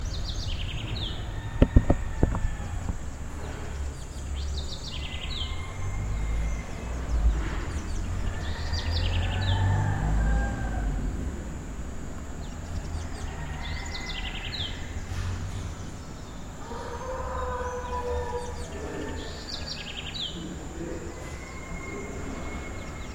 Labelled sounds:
House Wren (Troglodytes aedon)
- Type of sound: song
- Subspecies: albicans
- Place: Zamora, Zamora, Provincia de Zamora Chinchipe, Ecuador
- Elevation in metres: 950
- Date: 2020-01-28 06:04
- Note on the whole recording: One bird singing. [Somewhere at the back of Hotel Everlast in Zamora.]